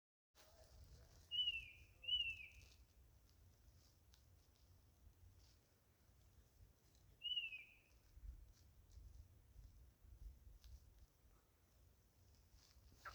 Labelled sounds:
Eurasian Nuthatch (Sitta europaea)
- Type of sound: song
- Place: Forest, Poland
- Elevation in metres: 143
- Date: 2022-04-12 14:30